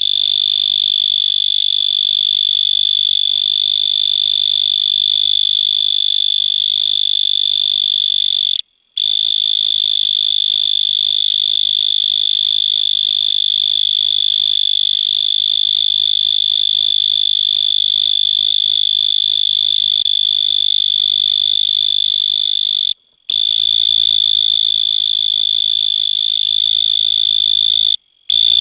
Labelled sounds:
Vineyard Mole-cricket (Gryllotalpa vineae)
- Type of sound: calling song